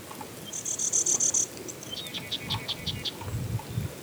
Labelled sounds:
Grass Wren (Cistothorus platensis)
- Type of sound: song
- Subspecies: polyglottus
- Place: Cruz das Almas, Carrancas, State of Minas Gerais, Brazil
- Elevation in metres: 1200
- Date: 2021-11-19 07:30